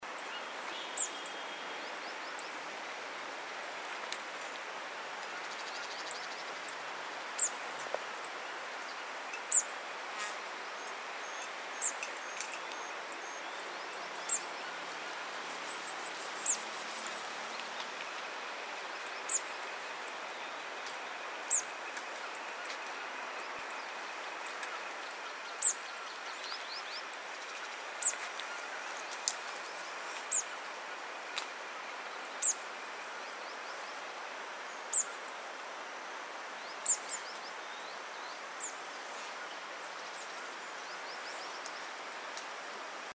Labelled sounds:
Dotted Tanager (Ixothraupis varia)
- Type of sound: call, song
- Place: Cordillera Escalera 2, San Martin, Peru
- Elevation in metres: 550
- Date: 2013-06-17 09:30
- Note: Response to playback from a male perched about 2-3m up in crown of small shrubs amid stunted ridgetop vegetation. The longer, slightly descending 'psew' calls were from a nearby Cyanerpes nitidus, the higher 'ti' calls and single song were from the T. varia